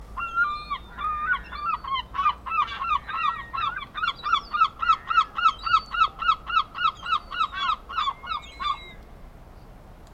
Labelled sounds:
European Herring Gull (Larus argentatus)
- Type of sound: call
- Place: Barneville-Carteret, Manche, Normandie, France
- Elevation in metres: 0
- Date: 2019-08-12 11:00